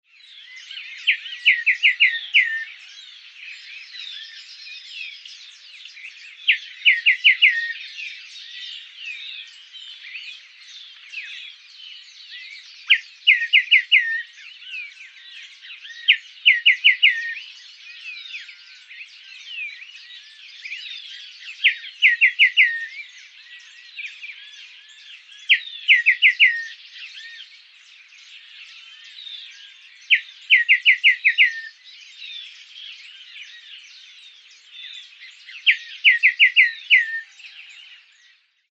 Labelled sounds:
White-winged Becard (Pachyramphus polychopterus)
- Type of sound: song
- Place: El Relincho, Ecilda Paulier, San Jose, Uruguay
- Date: 2004-01-21